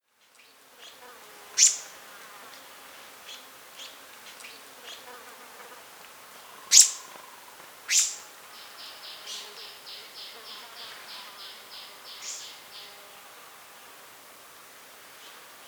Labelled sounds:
Black-naped Monarch (Hypothymis azurea)
- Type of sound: call
- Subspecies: montana
- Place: Huay Laeng Royal Project, Wiang Kaen District, Chiang Rai, Thailand
- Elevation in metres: 1100
- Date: 2023-01-14 15:28
- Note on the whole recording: Two birds frantically flying circles around me as though I were disturbing their nest, but it was mid-January, far beyond typical breeding season